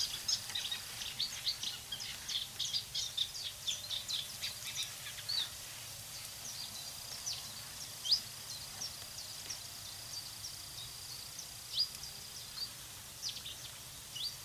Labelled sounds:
African Reed Warbler (Acrocephalus baeticatus)
- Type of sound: song